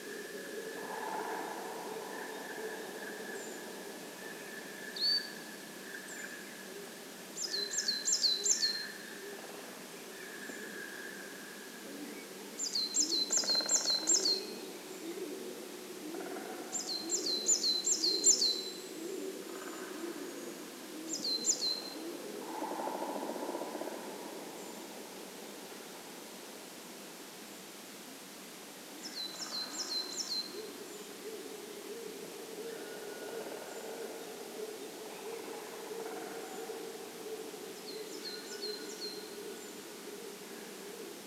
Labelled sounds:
Stock Dove (Columba oenas)